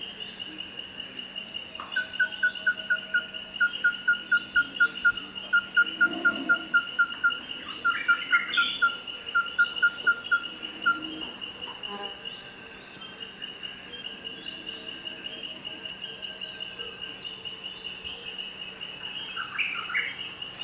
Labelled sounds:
Yellow-throated Tinkerbird (Pogoniulus subsulphureus)
- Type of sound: masl approx song
- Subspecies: chrysopygus
- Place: Wasso Forest, Ghana
- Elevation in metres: 60
- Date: 2021-11-13 08:30